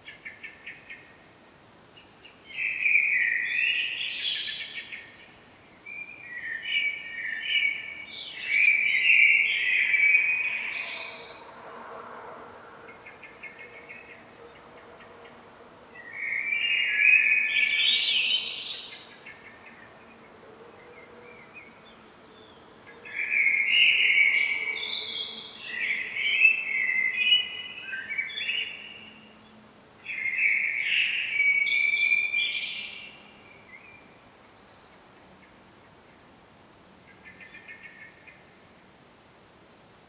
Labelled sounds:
Common Blackbird (Turdus merula)